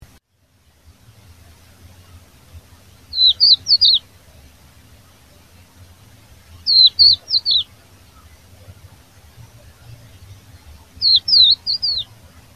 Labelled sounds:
Crested Lark (Galerida cristata)
- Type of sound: call
- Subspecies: meridionalis
- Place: Prechnika, Strelcha, Pazardzhik Province, Bulgaria
- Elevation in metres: 600
- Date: 2015-09-19 19:44